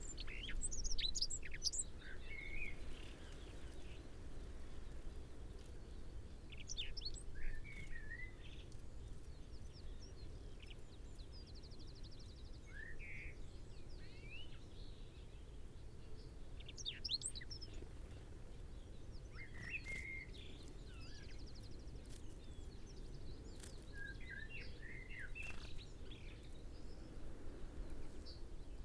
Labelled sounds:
Dunnock (Prunella modularis)